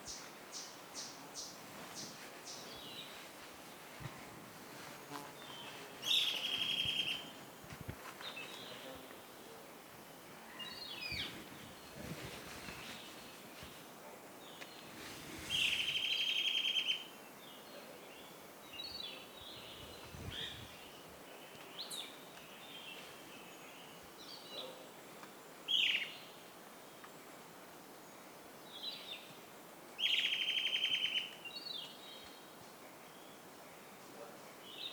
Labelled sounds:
Olive-backed Woodcreeper (Xiphorhynchus triangularis)